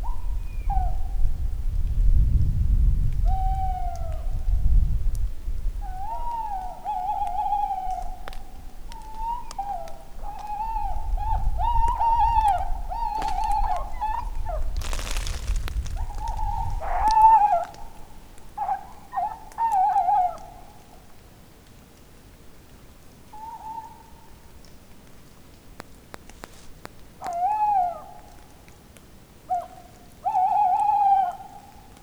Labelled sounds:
Tawny Owl (Strix aluco)
- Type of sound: song
- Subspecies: aluco
- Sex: male
- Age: adult
- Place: Nagyoroszi, Rétság District, Nógrád County, Hungary
- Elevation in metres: 550
- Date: 2014-02-28 19:20
- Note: Not modified. Unusual start to the song. Another male (with normal hoot) arrived and probably chased away the first male (which is the same as on XC862923 and XC862924). Mature deciduous forest